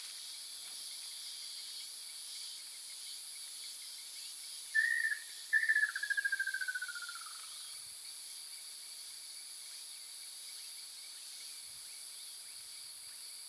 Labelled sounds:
Small-billed Tinamou (Crypturellus parvirostris)
- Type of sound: subsong
- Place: Est Parraga, Yacuma, Beni Department, Bolivia
- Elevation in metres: 150
- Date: 2022-12-11 14:30
- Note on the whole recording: natural song and pace. Natural long intervals between songs